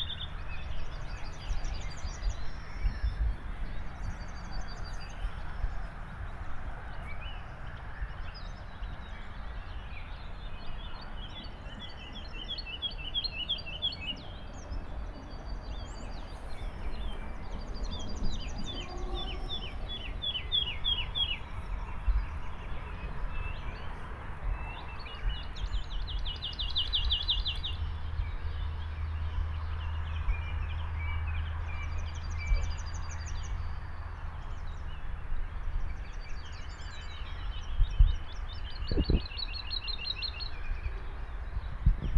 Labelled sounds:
Woodlark (Lullula arborea)
- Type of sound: song